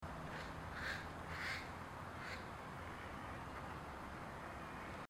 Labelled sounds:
Pacific Black Duck (Anas superciliosa)
- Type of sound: call
- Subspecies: superciliosa
- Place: Wodonga, Victoria, Australia
- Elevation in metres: 150
- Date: 2014-05-29 10:00
- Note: Several birds taking off from a pond